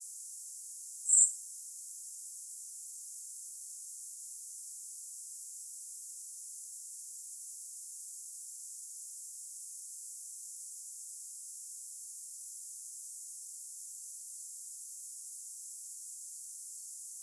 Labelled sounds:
Common Blackbird (Turdus merula)
- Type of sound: call
- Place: Siebentischwald, Augsburg, Bavarian Swabia, Bavaria, Germany
- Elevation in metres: 500
- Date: 2015-02-20 09:00
- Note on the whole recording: "srii call" -- in mixed forest - sound was trapped